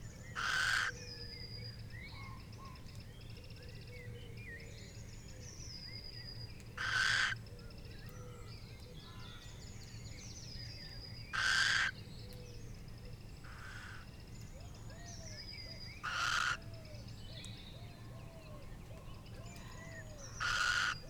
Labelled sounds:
Little Owl (Athene noctua)
- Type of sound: call